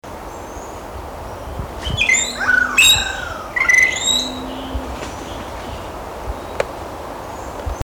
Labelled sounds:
Tongan Megapode (Megapodius pritchardii)
- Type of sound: duet, song
- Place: Tonga Hikutemotu, Niuafo'ou Island, Tonga
- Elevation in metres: 40
- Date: 2010-09-28